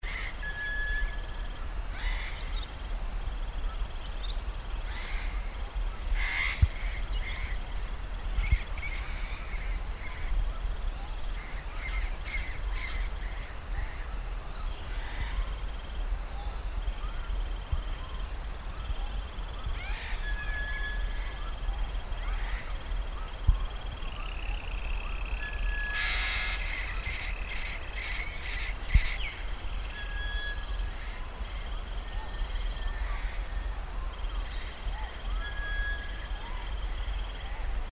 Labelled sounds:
Eclectus Parrot (Eclectus roratus)
- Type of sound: call
- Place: near Wailebed, Batanta Island, Papua Barat, Indonesia
- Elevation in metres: 50
- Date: 2008-08-28